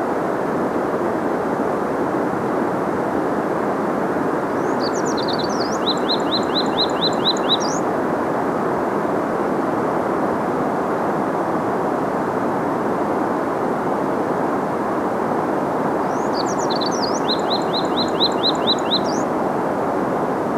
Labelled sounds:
Olive-backed Pipit (Anthus hodgsoni)
- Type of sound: song